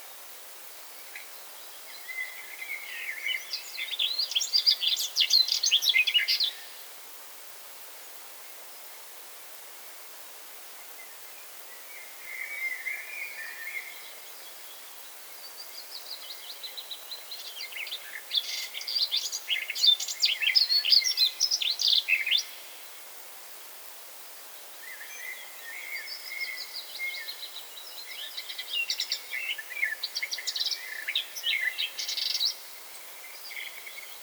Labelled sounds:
Garden Warbler (Sylvia borin)
- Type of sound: song